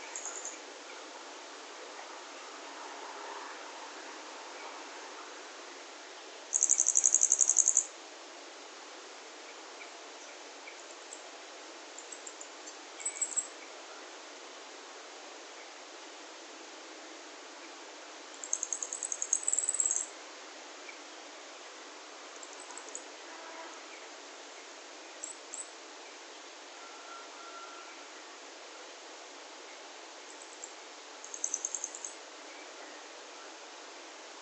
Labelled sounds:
Yellow-faced Grassquit (Tiaris olivaceus)
- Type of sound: song